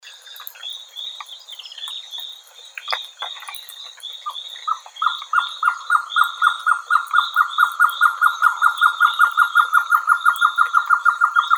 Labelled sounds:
Great Antshrike (Taraba major)
- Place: Vereda Santa Rita, Piamonte, Cauca, Colombia
- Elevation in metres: 300
- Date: 2020-07-24 08:00